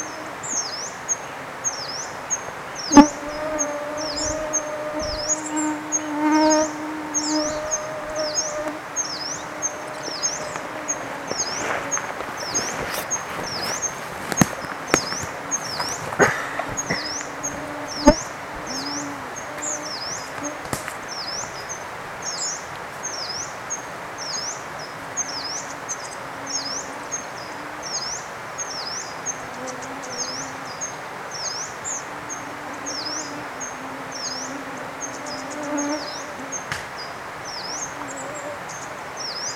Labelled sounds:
Olive-backed Pipit (Anthus hodgsoni)
- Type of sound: alarm call